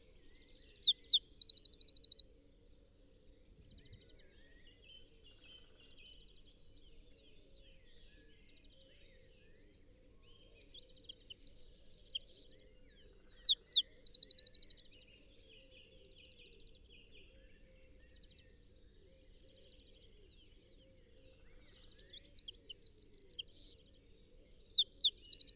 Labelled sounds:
Eurasian Wren (Troglodytes troglodytes)
- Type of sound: song